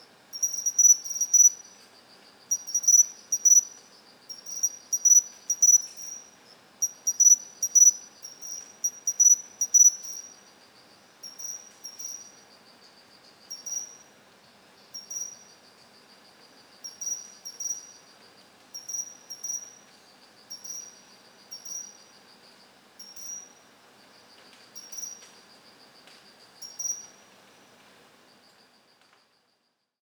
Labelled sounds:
Xenogryllus marmoratus
- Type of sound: calling song